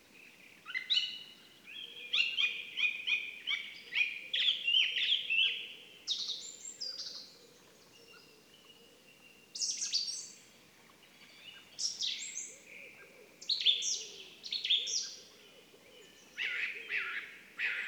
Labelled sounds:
Song Thrush (Turdus philomelos)
- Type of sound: song